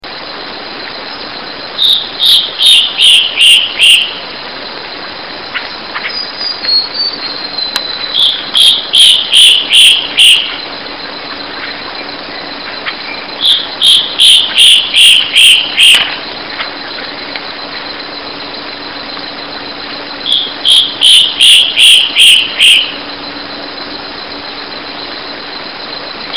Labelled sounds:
Black-billed Scythebill (Campylorhamphus falcularius)
- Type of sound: call
- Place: Rio Negrinho, Santa Catarina, Brazil
- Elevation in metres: 792
- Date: 2008-02-13 8:25